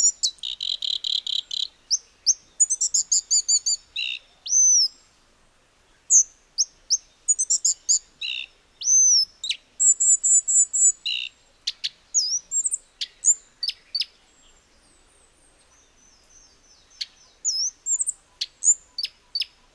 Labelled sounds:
Cassin's Flycatcher (Muscicapa cassini)
- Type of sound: song